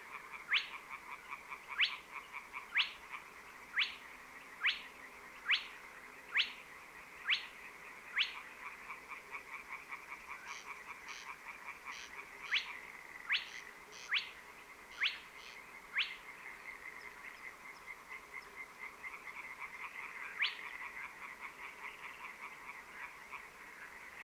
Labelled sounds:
Spotted Crake (Porzana porzana)
- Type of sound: song